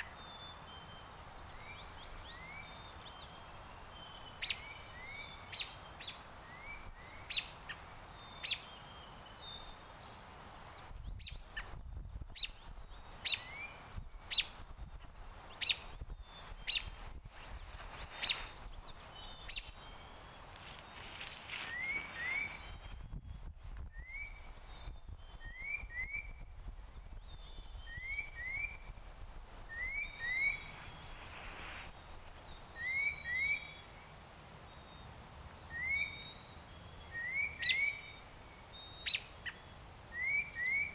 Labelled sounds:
American Robin (Turdus migratorius)
- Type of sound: call